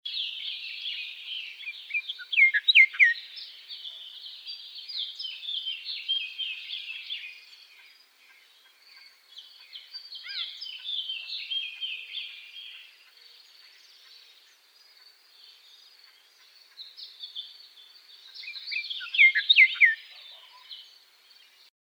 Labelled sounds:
Scott's Oriole (Icterus parisorum)
- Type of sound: song
- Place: Portal, Arizona, United States
- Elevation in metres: 1400
- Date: 2013-06-22 05:00
- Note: song by one-year-old male from the top of a tall sycamore before sunrise